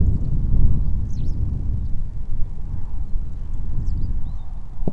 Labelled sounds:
White Wagtail (Motacilla alba)
- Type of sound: call
- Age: adult
- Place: Praia do Martinhal, Portugal
- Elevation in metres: 0
- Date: 2022-11-27 16:52